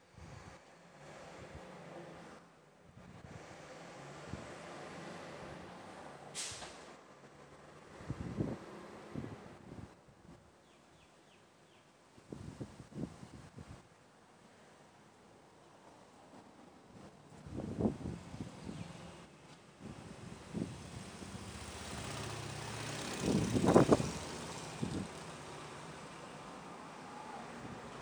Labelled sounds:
Common Myna (Acridotheres tristis)
- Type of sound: song